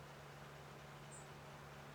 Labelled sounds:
European Robin (Erithacus rubecula)
- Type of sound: flight call, nocturnal flight call
- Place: Wijk bij Duurstede, Utrecht, Netherlands
- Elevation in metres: 4
- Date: 2020-04-01 3:31